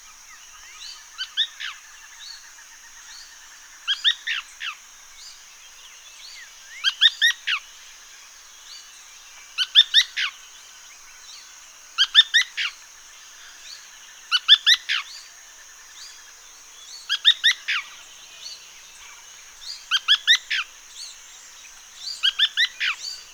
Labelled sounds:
Rufous-breasted Spinetail (Synallaxis erythrothorax)